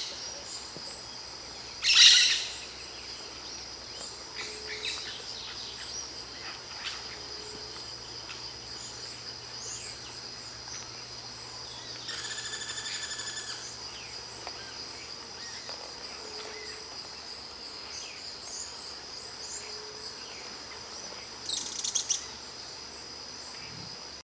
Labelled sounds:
Minas Gerais Tyrannulet (Phylloscartes roquettei)
- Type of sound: song